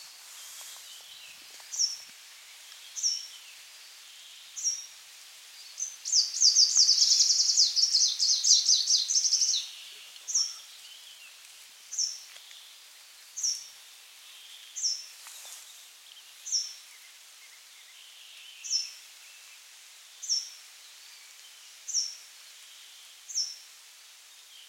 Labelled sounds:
Greenish Warbler (Phylloscopus trochiloides)